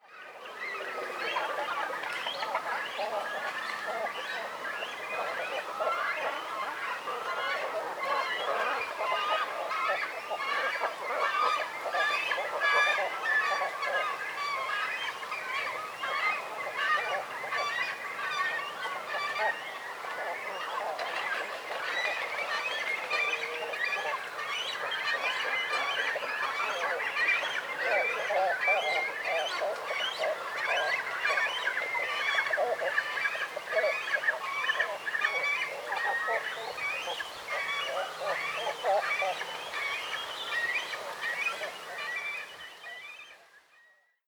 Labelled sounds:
Great Cormorant (Phalacrocorax carbo)
- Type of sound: begging call, call
- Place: Essen, Düsseldorf, Nordrhein-Westfalen, Germany
- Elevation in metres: 50
- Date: 2017-07-18 11:00